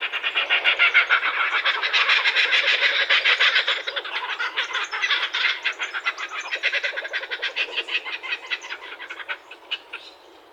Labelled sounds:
Laughing Kookaburra (Dacelo novaeguineae)
- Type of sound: call, song
- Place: Kyeemagh, Rockdale City Council, New South Wales, Australia
- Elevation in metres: 0
- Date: 2017-05-20 15:00
- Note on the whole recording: Four individuals present. Typical laughing call